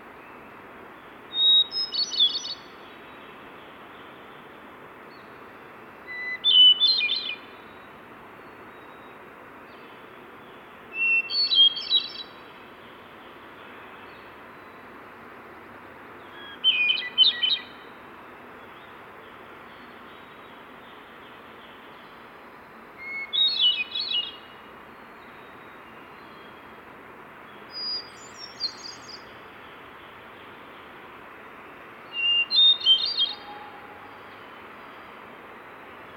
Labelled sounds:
Hermit Thrush (Catharus guttatus)
- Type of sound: song